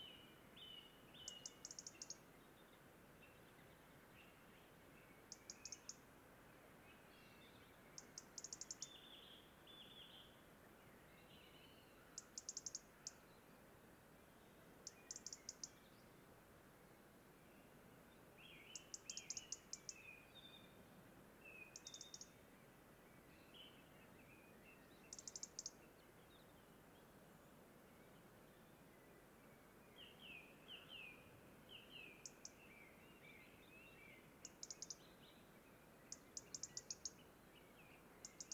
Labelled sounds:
European Robin (Erithacus rubecula)
- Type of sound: call